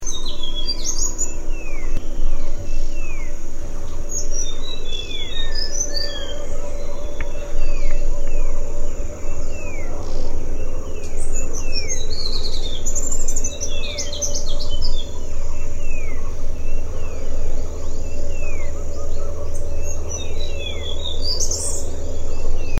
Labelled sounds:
Pale-chinned Blue Flycatcher (Cyornis poliogenys)
- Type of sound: call, song
- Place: Kaziranga National Park, Assam near park entrance, India
- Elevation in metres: 100
- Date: 2011-04-11 09:00